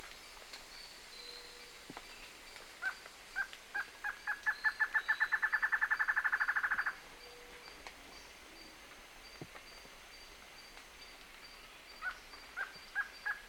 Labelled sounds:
Natterer's Slaty Antshrike (Thamnophilus stictocephalus)
- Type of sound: song
- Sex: male
- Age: adult
- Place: Exaltacion (near Herbedero), Yacuma, Departamento del Beni, Bolivia
- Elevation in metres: 150
- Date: 2022-10-19 08:59